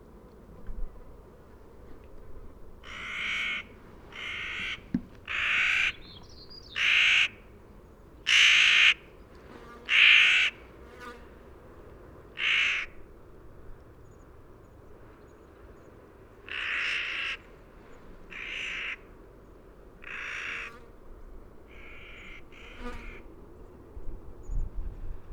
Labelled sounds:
Clark's Nutcracker (Nucifraga columbiana)
- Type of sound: call
- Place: Grand Canyon Village, Coconino County, Arizona, United States
- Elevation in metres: 2200
- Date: 2018-05-24 08:00
- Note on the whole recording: Día nublado, bosque de Juniper, bandad de 6 individuos